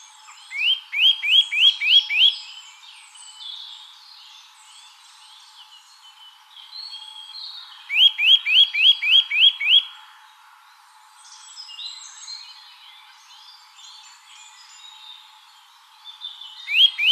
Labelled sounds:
Eurasian Nuthatch (Sitta europaea)